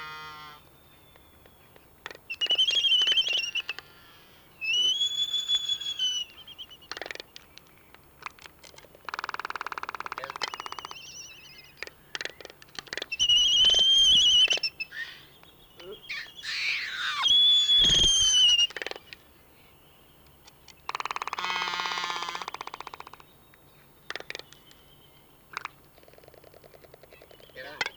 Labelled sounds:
Laysan Albatross (Phoebastria immutabilis)